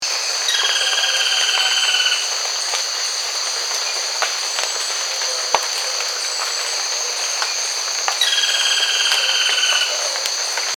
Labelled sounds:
Olive-backed Foliage-gleaner (Automolus infuscatus)
- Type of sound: song
- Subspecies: infuscatus
- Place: Yasuní Research Station, Parque Nacional Yasuní, Orellana, Ecuador
- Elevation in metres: 280
- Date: 2008-01-07 16:30